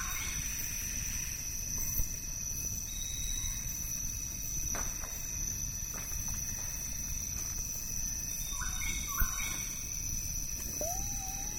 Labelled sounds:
Common Paradise Kingfisher (Tanysiptera galatea)
- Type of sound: song